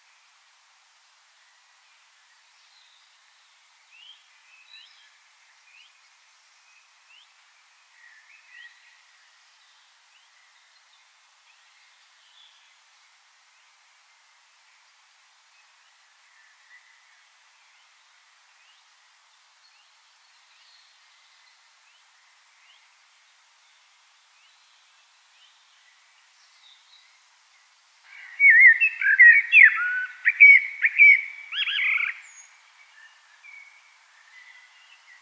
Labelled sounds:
Common Blackbird (Turdus merula)
- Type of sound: song